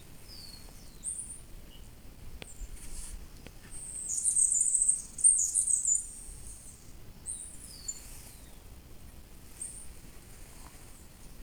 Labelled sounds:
Slaty Finch (Haplospiza rustica)